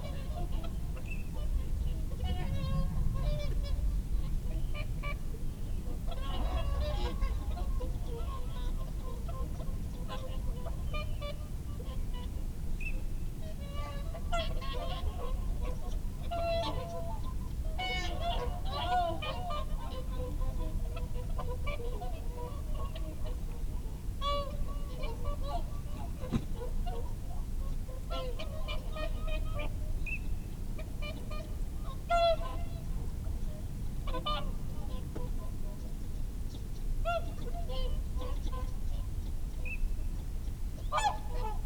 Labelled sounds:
Whooper Swan (Cygnus cygnus)